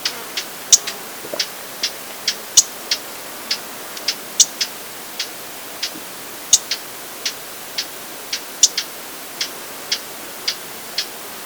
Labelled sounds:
Mourning Warbler (Geothlypis philadelphia)